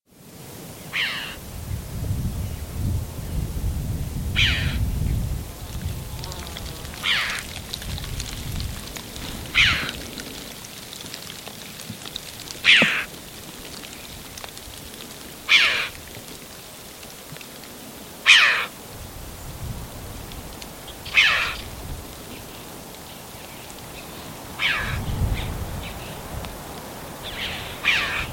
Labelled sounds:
Red-billed Chough (Pyrrhocorax pyrrhocorax)
- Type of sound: call, flight call
- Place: Vale Santo, Sagres, Vila do Bispo, Faro, Portugal
- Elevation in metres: 80
- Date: 2016-10-22 16:30